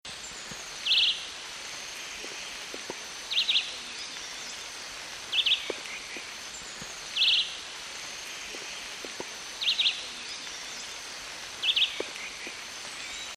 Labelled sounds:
Chivi Vireo (Vireo chivi)
- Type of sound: song
- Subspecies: chivi
- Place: Minas Gerais, Brazil
- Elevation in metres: 400
- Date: 2012-10-11 15:30